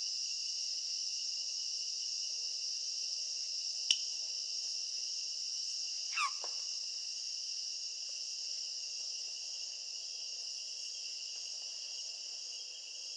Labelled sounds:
Grey Parrot (Psittacus erithacus)
- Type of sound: song